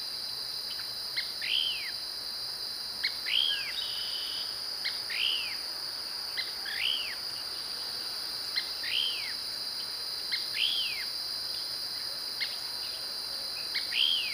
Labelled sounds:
Couch's Kingbird (Tyrannus couchii)
- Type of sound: song